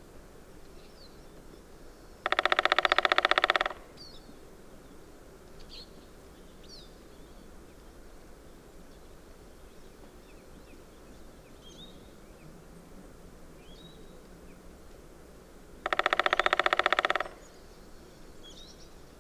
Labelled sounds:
Eurasian Three-toed Woodpecker (Picoides tridactylus)